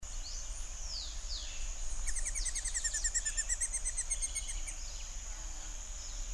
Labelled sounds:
Green-tailed Goldenthroat (Polytmus theresiae)
- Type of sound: song
- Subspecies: theresiae
- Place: Montsinéry-Tonnegrande, Cayenne, French Guiana
- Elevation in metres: 10
- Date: 2012-06-25 09:26